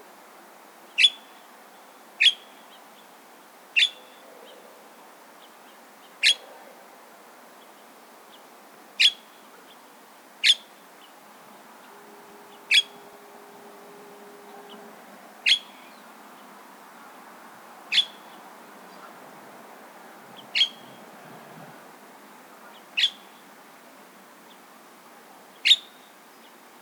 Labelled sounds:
California Thrasher (Toxostoma redivivum)